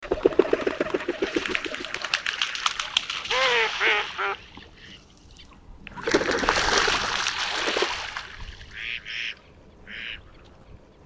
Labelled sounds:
Yellow-billed Duck (Anas undulata)
- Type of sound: call
- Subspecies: ruppelli
- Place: Dinsho wetlands, Ethiopia
- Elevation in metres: 3000
- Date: 2014-12-31 17:20
- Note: calls from one of a flock of this species flushing and then landing again, with a female decrescendo at the beginning and some male quacks at the end